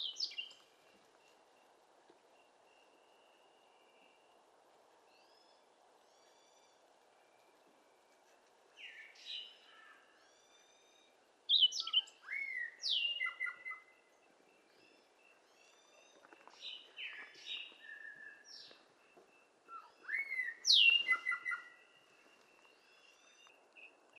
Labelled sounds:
Blue Mockingbird (Melanotis caerulescens)